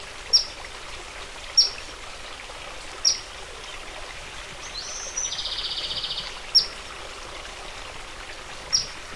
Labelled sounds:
Black Phoebe (Sayornis nigricans)
- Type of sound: call
- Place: Teotitlan, Oaxaca 1500 -, Mexico
- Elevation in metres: 1600
- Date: 2001-03-12 09:30